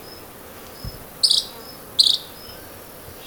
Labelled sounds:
Grey Kingbird (Tyrannus dominicensis)
- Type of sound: call
- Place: Los Limones, Dominican Republic
- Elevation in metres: 280
- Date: 2014-09-30 09:30
- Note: ID by Albert Lastukhin